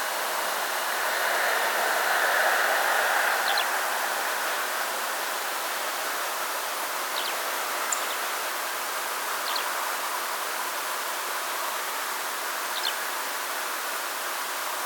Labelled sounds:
Eurasian Skylark (Alauda arvensis)
- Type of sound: nocturnal flight call